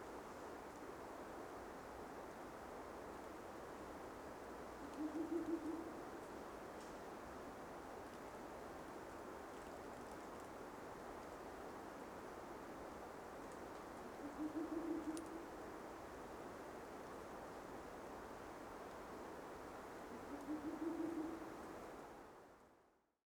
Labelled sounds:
Ural Owl (Strix uralensis)
- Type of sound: song